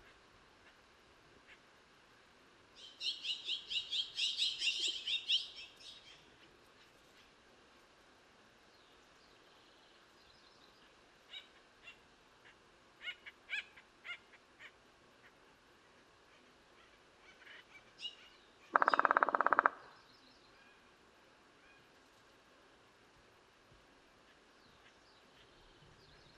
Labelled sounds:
Acorn Woodpecker (Melanerpes formicivorus)